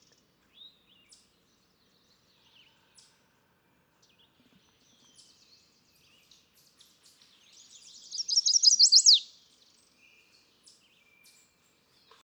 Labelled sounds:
Chestnut-sided Warbler (Setophaga pensylvanica)
- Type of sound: song